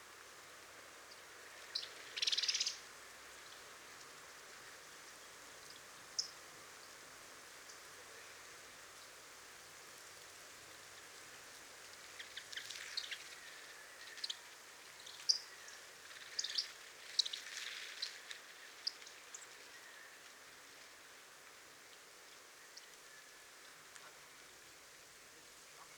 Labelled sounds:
Pine Bunting (Emberiza leucocephalos)